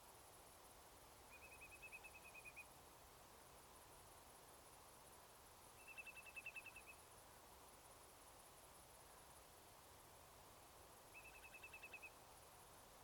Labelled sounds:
Eurasian Whimbrel (Numenius phaeopus)
- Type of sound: nocturnal flight call
- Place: bernissart, Belgium
- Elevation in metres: 20
- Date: 2020-07-29 23:45
- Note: Sounds trap. HP filter 1000Hz, -6dB. Telinga Pro 5 + Mixpre 3